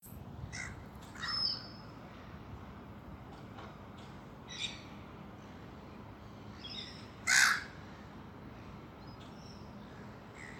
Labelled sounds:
Silver Gull (Chroicocephalus novaehollandiae)
- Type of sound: call
- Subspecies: novaehollandiae
- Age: adult
- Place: Darling Harbour, Sydney, City of Sydney, New South Wales, Australia
- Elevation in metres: 10
- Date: 2022-03-20 07:26